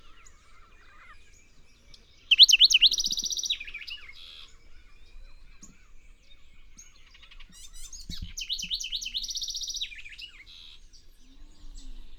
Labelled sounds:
House Wren (Troglodytes aedon)
- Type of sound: call, song
- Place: Finca El trinfo, Vereda El Triunfo, Honda, Tolima, Colombia
- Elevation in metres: 300
- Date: 2015-10-22 05:52
- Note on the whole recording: Habitat, Borde de bosque seco con potrero